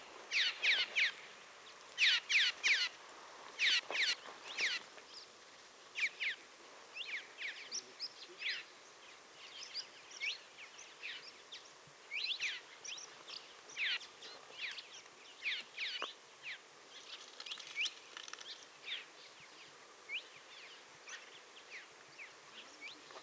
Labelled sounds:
Mongolian Finch (Bucanetes mongolicus)
- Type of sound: alarm call, call, flight call, nasal calls
- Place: Mankhan, Khovd, Mongolia
- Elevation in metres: 3100
- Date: 2022-08-26 09:00